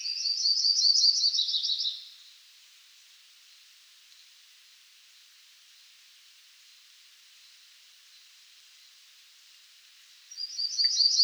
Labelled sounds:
Myrtle Warbler (Setophaga coronata)
- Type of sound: song